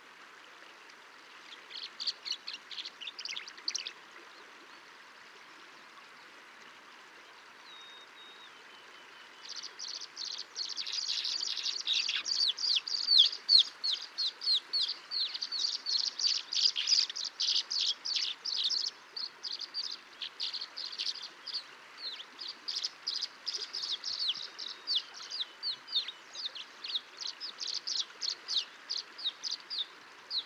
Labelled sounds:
Tree Swallow (Tachycineta bicolor)